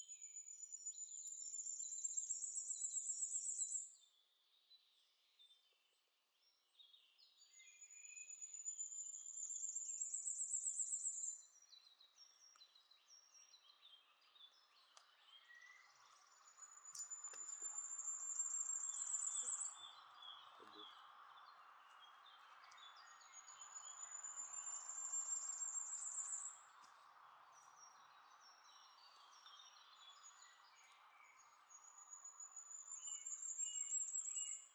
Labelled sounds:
Common Firecrest (Regulus ignicapilla)
- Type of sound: song